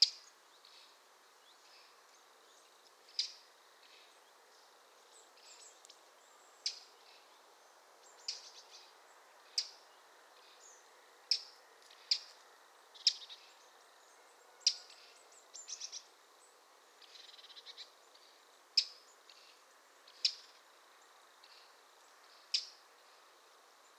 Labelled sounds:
Eurasian Wren (Troglodytes troglodytes)